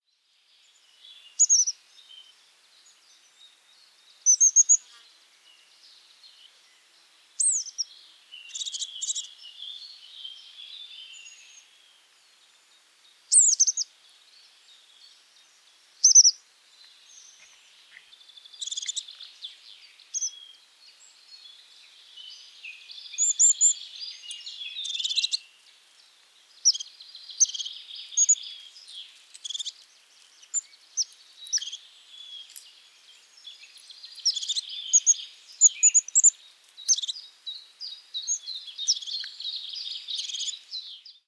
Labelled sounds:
European Crested Tit (Lophophanes cristatus)
- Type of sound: call
- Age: adult, juvenile
- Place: Valmaotsa, Tartu, Tartu maakond, Estonia
- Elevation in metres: 40
- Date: 2021-06-16 10:00
- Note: Various calls from adults and fledged young. HPF